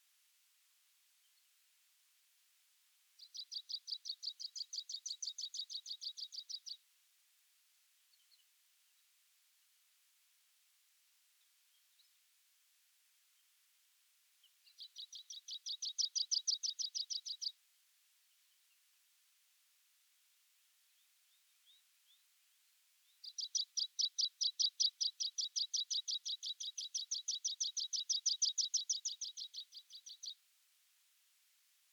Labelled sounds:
Water Pipit (Anthus spinoletta)
- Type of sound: song